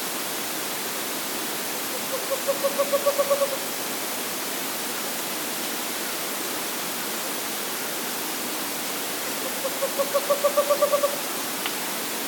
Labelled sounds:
Western Screech Owl (Megascops kennicottii)
- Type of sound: call